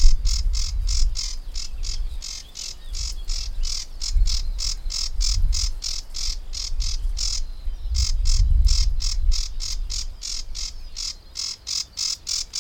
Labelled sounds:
Sedge Warbler (Acrocephalus schoenobaenus)
- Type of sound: song